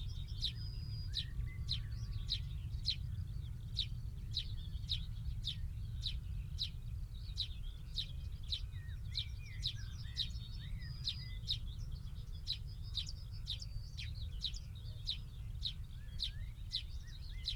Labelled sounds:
Common Whitethroat (Curruca communis)
- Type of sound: song